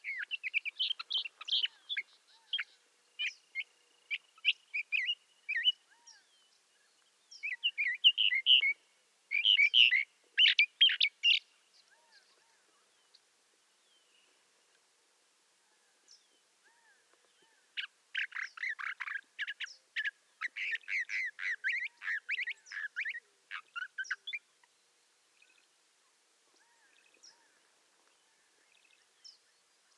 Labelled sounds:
Northern Mockingbird (Mimus polyglottos)
- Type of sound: song